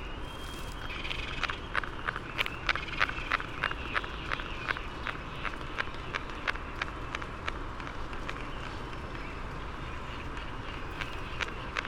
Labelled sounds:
White Tern (Gygis alba)
- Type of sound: call